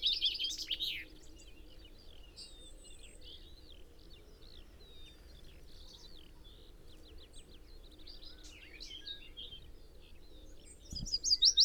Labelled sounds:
Willow Warbler (Phylloscopus trochilus)
- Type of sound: song